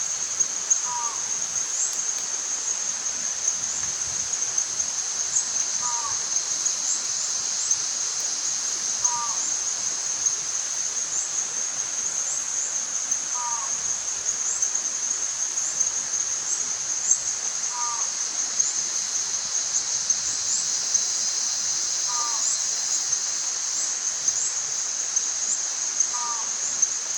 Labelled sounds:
Broad-billed Motmot (Electron platyrhynchum)
- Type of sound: song
- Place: Plantation Road, Panama Province, Panama
- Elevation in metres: 170
- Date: 2020-06-18 08:40